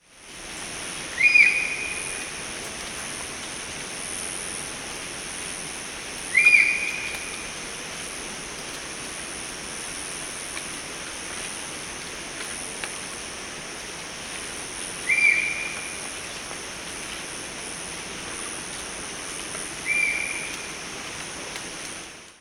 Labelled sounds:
Crested Serpent Eagle (Spilornis cheela)
- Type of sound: song
- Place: Gunung Halimun NP, West Java, Indonesia
- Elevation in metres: 1300
- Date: 2015-02-18 11:30